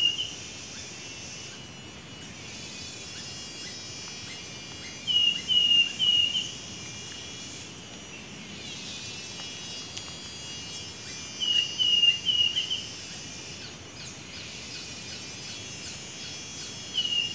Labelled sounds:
Recurve-billed Bushbird (Clytoctantes alixii)
- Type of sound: song